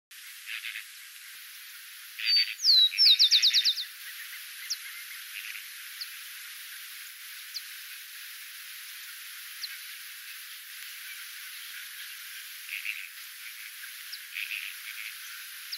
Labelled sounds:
Chilean Flamingo (Phoenicopterus chilensis)
- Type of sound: call
- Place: Plata Lagoon east of La Para, Mar Chiquita, Córdoba, Argentina
- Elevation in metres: 70
- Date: 2023-08-04 11:00